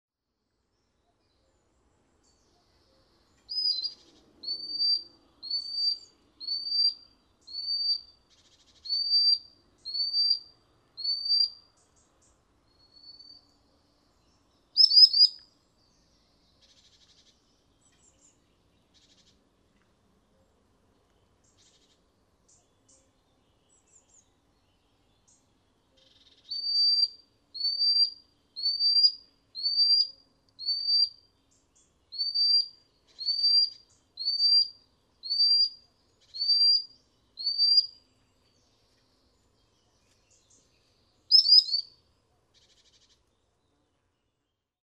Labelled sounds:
Common Sandpiper (Actitis hypoleucos)
- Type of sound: call
- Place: Ängelholm, Skåne län, Sweden
- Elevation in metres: 70
- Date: 2015-06-13 09:00